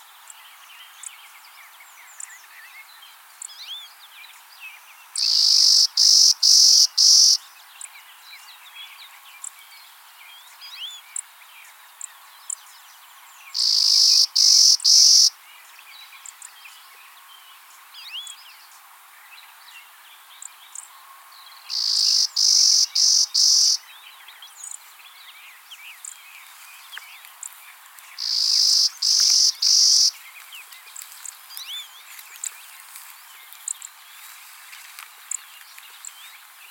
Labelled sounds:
Clay-colored Sparrow (Spizella pallida)
- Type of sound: song